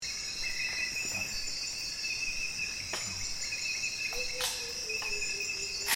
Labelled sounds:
Blue-headed Coucal (Centropus monachus)
- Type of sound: song
- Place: Lobeke National park, Gran Savanna camp, Cameroon
- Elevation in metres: 400
- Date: 2019-03-14 15:30
- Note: Male heard on forest interior from understory near the camp. Recording distance was 15 meters